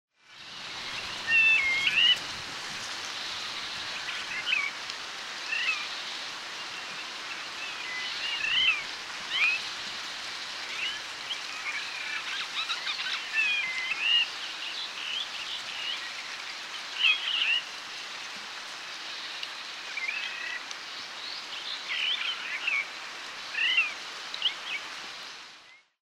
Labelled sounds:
Violet-backed Starling (Cinnyricinclus leucogaster)
- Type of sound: call
- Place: Escarpment road, Northern Province, Zambia
- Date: 2016-09-15 08:00